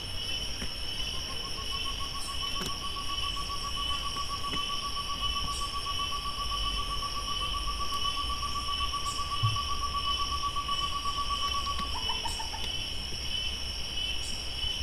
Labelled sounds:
Short-tailed Antthrush (Chamaeza campanisona)
- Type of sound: song
- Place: Parque Nacional Iguazu: Sendero Macuco, Argentina
- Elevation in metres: 190
- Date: 2022-12-06 08:30
- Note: Vocalizando en el suelo oculta dentro del espeso sotobosque. Singing in the ground